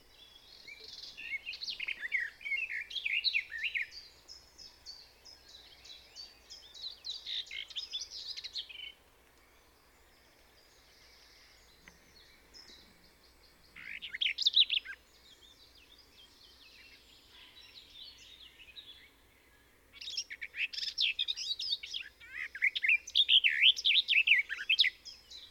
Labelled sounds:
Garden Warbler (Sylvia borin)
- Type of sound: song
- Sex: male
- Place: Hensies, Hainaut, Wallonie, Belgium
- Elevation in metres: 20
- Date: 2020-05-03 10:30
- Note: HP Filter 750Hz. Telinga Pro 4 + Mixpre 3